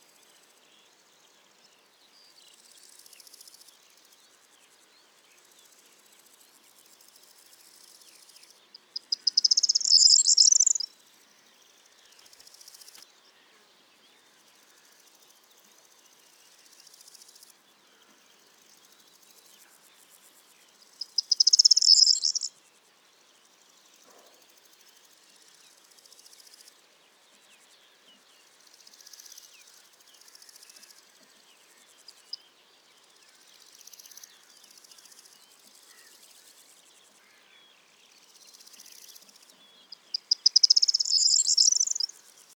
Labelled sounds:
Corn Bunting (Emberiza calandra)
- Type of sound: song